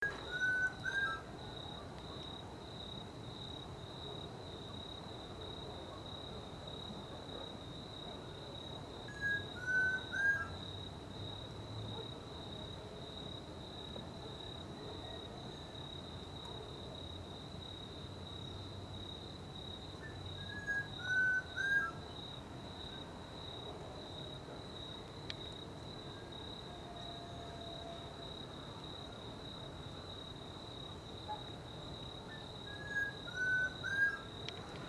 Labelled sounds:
Chestnut-crowned Antpitta (Grallaria ruficapilla)
- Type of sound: song
- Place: Reserva Manguala Limona (El Romeral), Colombia
- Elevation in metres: 2200
- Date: 2017-09-25 07:00